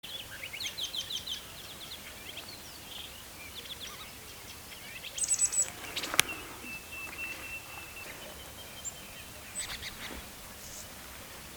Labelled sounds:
Great Tit (Parus major)
- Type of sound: call
- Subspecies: bokharensis
- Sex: male
- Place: Karaulbazar District, Bukhara Province, Uzbekistan
- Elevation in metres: 220
- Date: 2014-05-09 05:30